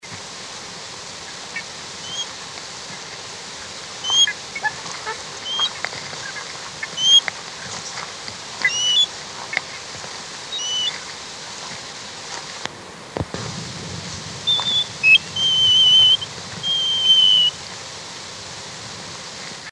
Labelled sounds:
Magellanic Oystercatcher (Haematopus leucopodus)
- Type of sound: adults in flight
- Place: Argentina Santa Cruz: Laguna de los Escarchados 740 call, calls of, Argentina
- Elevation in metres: 2
- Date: 1984-02-03